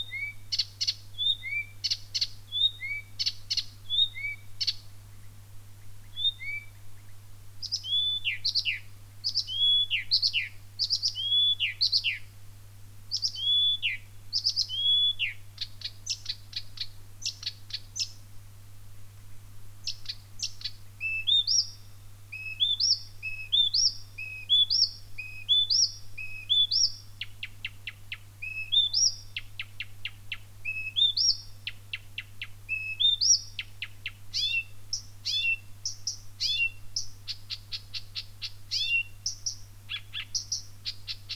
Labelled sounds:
Blyth's Reed Warbler (Acrocephalus dumetorum)
- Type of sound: song